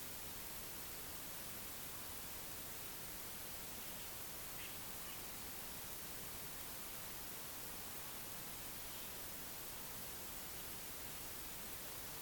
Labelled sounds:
Long-eared Owl (Asio otus)